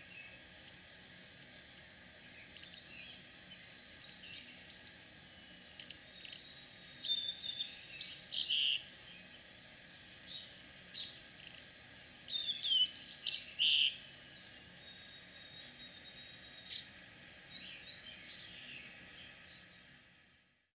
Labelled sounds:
White-crowned Sparrow (Zonotrichia leucophrys)
- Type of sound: song